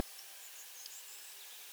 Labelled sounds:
Goldcrest (Regulus regulus)
- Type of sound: nocturnal flight call
- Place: Solsonès (near Solsona), Lleida, Catalunya, Spain
- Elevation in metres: 700
- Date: 2020-11-03 06:30